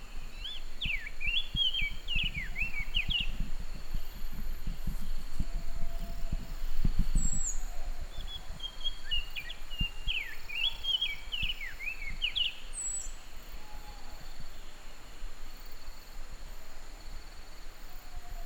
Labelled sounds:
White-chinned Myzomela (Myzomela albigula)
- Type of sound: song